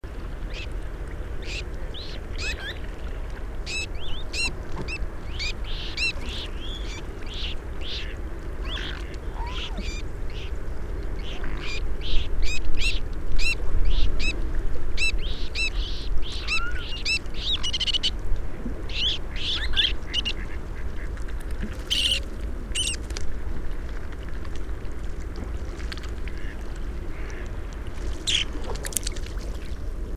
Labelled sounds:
Dunlin (Calidris alpina)
- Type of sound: call
- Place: Zatoka Gdańska, Poland
- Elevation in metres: 0
- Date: 2014-10-12 00:00
- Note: Calls from flock of six birds competing for food